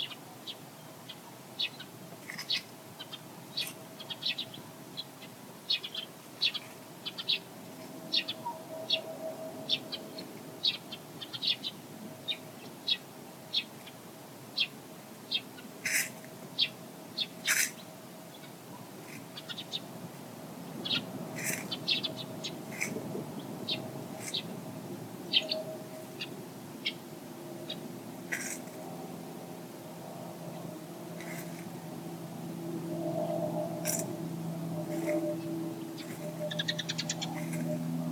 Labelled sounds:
Eurasian Tree Sparrow (Passer montanus)
- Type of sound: call